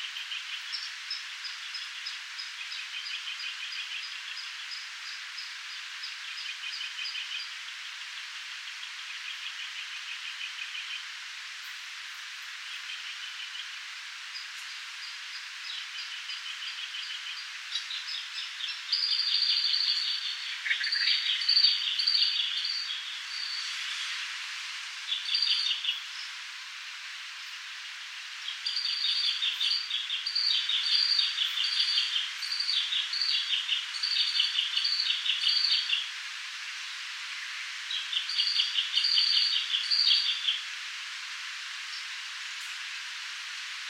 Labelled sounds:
Bar-throated Apalis (Apalis thoracica)